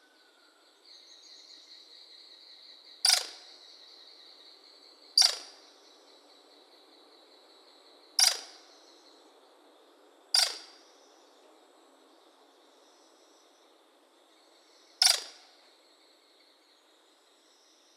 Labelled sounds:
Blue Coua (Coua caerulea)
- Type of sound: call